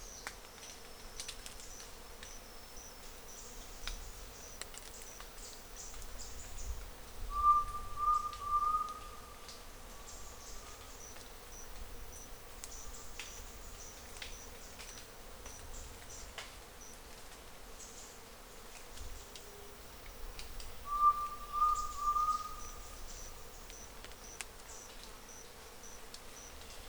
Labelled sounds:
Undulated Tinamou (Crypturellus undulatus)
- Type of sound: song